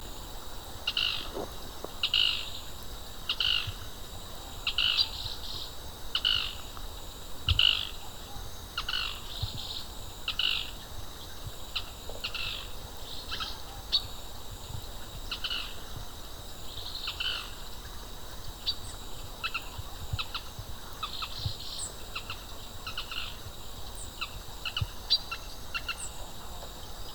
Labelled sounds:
Dusky Antbird (Cercomacroides tyrannina)
- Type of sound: call
- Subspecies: tyrannina
- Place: Cucuy road north of Sao Gabriel da Cachoeira, Amazonas, Brazil
- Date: 2006-07-20 16:00
- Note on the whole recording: ID certainty 100%. (Archiv. tape 392 side B track 29 seq. A)